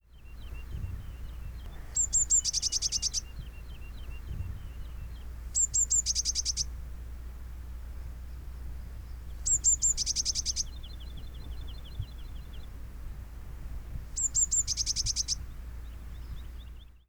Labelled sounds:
Eurasian Blue Tit (Cyanistes caeruleus)
- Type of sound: call
- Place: San Marco dei Cavoti, Benevento, Campania, Italy
- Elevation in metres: 700
- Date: 2015-04-13 10:30